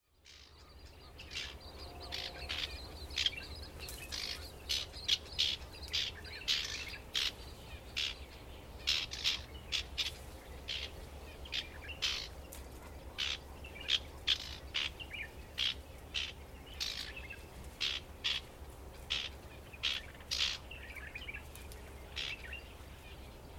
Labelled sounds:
Eurasian Reed Warbler (Acrocephalus scirpaceus)
- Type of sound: call
- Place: Al Wathba Wetland Reserve, United Arab Emirates
- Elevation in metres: 20
- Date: 2015-04-30 18:00
- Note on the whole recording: Bird close calling; agitated and excited. Other birds nearby including one singing at very end